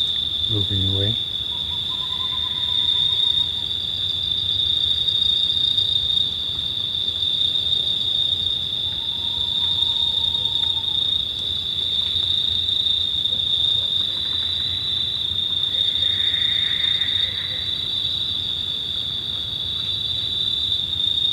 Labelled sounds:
'Santa Marta' Screech-Owl (Megascops sp)
- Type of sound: song